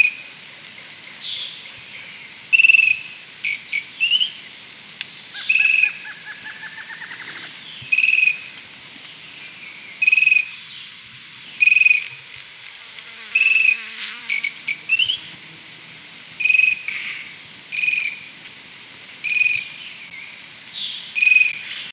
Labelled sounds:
Eared Pygmy Tyrant (Myiornis auricularis)
- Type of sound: song